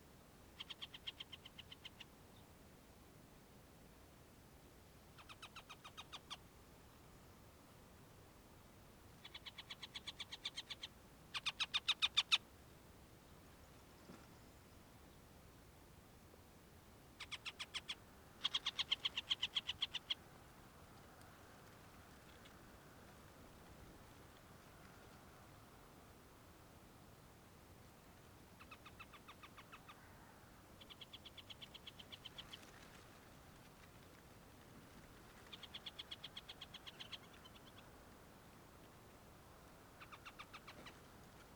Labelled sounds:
Montagu's Harrier (Circus pygargus)